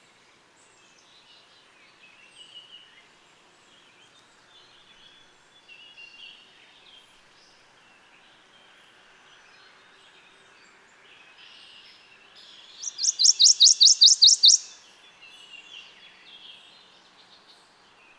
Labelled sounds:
Prothonotary Warbler (Protonotaria citrea)